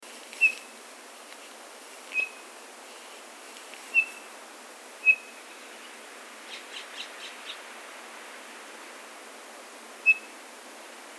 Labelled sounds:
Townsend's Solitaire (Myadestes townsendi)
- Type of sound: call
- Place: Garden of the Gods, Colorado Springs, El Paso County, Colorado, United States
- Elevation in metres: 1900
- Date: 2017-01-01 09:29